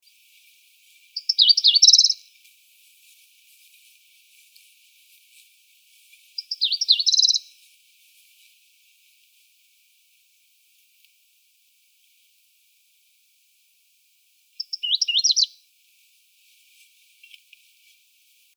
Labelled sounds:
Yellow-streaked Warbler (Phylloscopus armandii)
- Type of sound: song
- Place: Wuling Shan Nature Reserve, Hebei Province, China
- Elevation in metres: 1800
- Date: 2021-06-18 18:01